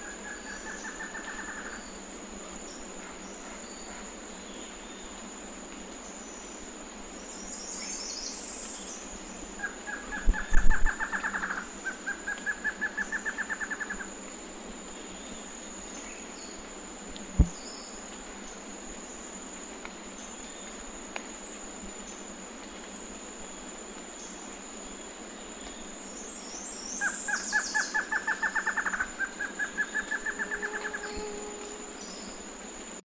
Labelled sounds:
Sooretama Slaty Antshrike (Thamnophilus ambiguus)
- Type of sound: song